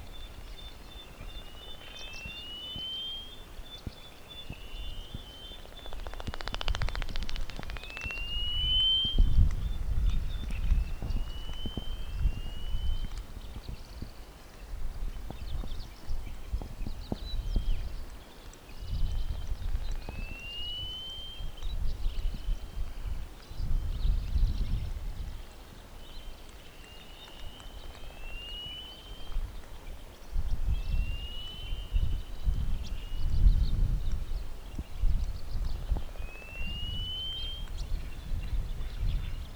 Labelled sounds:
Eastern Clapper Lark (Mirafra fasciolata)
- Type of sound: call